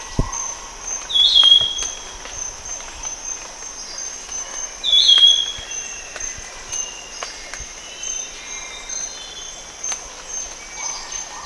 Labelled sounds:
Bornean Black-capped Babbler (Pellorneum capistratoides)
- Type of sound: song
- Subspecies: morrelli
- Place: Danum Valley Field Centre, Danum Valley, Sabah, Borneo, Malaysia
- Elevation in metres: 160
- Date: 2010-07-23 07:00